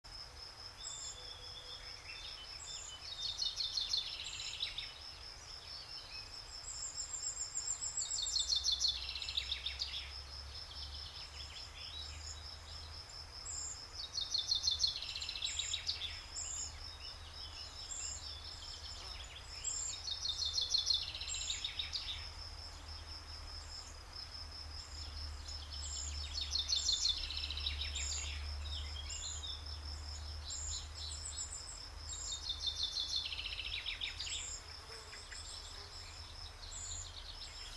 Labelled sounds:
Common Chaffinch (Fringilla coelebs)
- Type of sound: song
- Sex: male
- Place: linares de la sierra, huelva, andalucía, Spain
- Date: 2017-05-01
- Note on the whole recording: El hábitat consiste en una zona de serranía fresca provista de bosque humbrío de castaños, quejigos y roble melojo, con sotobosque de helechos, durillos, madroños etc